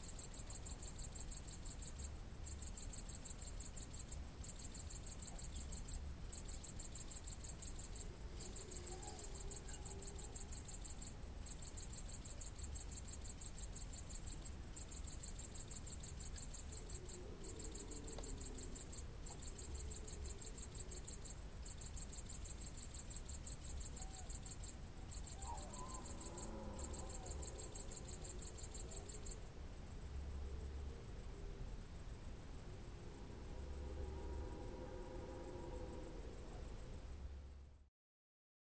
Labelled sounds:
Great Green Bush-cricket (Tettigonia viridissima)
- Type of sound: song